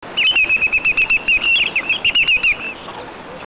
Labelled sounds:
Greater Yellowlegs (Tringa melanoleuca)
- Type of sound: call
- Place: Huacarpay lake and wetlands - Cusco, Peru
- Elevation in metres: 3080
- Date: 2008-02-03 06:30